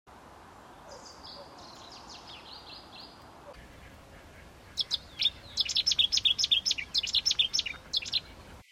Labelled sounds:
Cetti's Warbler (Cettia cetti)
- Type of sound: song
- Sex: male
- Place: parque del alamillo, sevilla, andalucía, Spain
- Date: 2015-10-25
- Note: En este parque se ha utilizado principalmente vegetación autóptona en lugar de plantas hornamentales y además se han hecho dos lagunas aprovechando el agua del cercano río Guadalquivir. Por la poca distancia a esta corriente y por las características vegetales este parque dispone de mucha diversidad ornítica